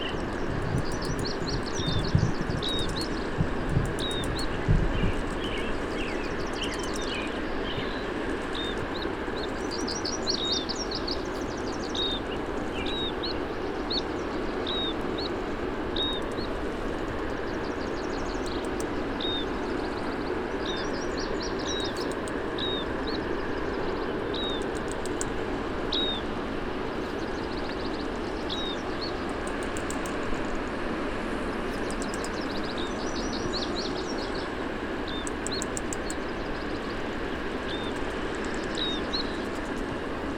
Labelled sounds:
Lazuli Bunting (Passerina amoena)
- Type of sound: song